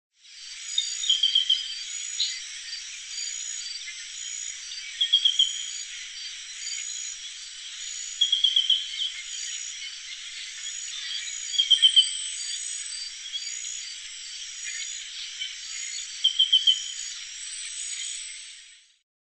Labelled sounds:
Grey-breasted Crake (Laterallus exilis)
- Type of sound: call
- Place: Balneario Subucual, Sucre, Venezuela
- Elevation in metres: 0
- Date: 2003-07-30 17:30
- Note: ID certainty 95%. (Archiv. tape 174 side A track 39 seq. A)